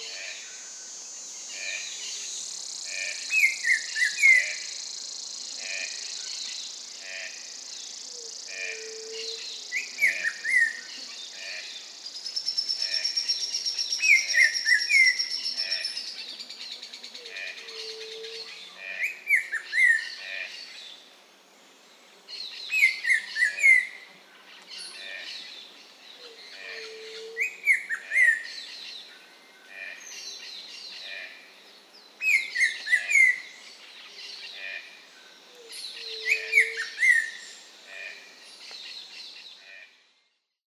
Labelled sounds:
Black-throated Grosbeak (Saltator fuliginosus)
- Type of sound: song